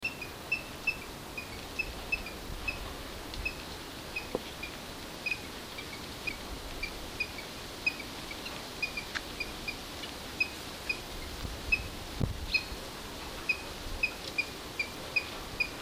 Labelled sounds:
Water Rail (Rallus aquaticus)
- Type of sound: call
- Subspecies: aquaticus
- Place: Biscarrosse, Landes, Aquitaine, France
- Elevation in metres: 20
- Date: 2013-10-03 12:30
- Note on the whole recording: Calls coming from the thick reedbed along a stream. The bird was probably running through the reeds while calling. Any take-off or wing noises